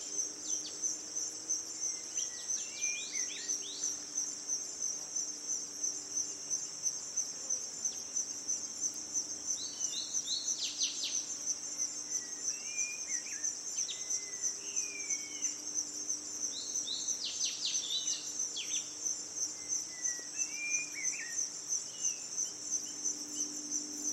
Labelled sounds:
Striped Pipit (Anthus lineiventris)
- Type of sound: song